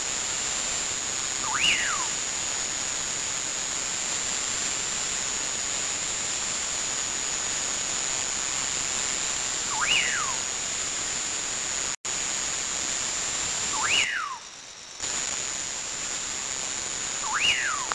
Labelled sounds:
Pauraque (Nyctidromus albicollis)
- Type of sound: call